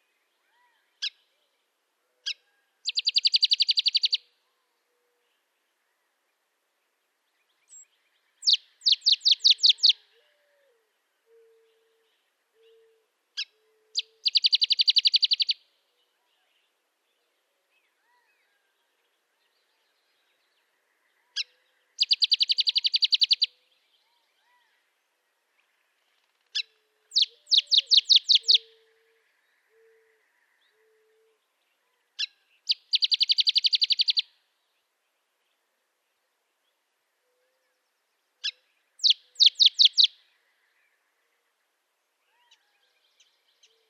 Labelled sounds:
Canyon Towhee (Melozone fusca)